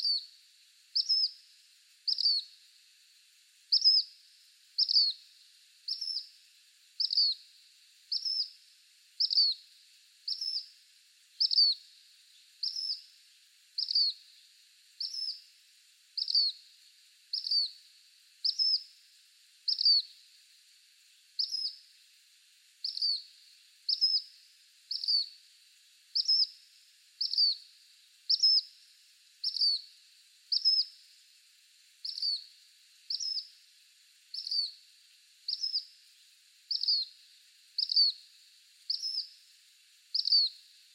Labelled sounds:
Black Phoebe (Sayornis nigricans)
- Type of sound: dawn song